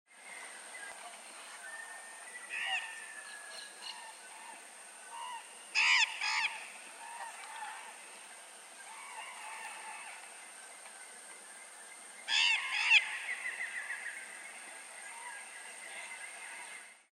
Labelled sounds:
Blue-headed Macaw (Primolius couloni)
- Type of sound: flight call
- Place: ARCC, Madre de Dios, Peru
- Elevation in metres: 240
- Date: 2013-03-05 14:03